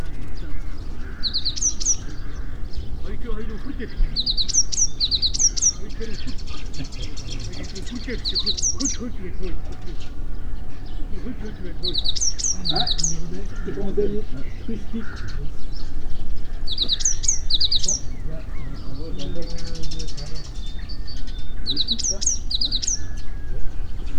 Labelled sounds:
Azure Tit (Cyanistes cyanus)
- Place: Ulaanbaatar, Xan-Uul, Ulaanbaatar, Mongolia
- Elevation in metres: 1200
- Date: 2023-05-21 12:59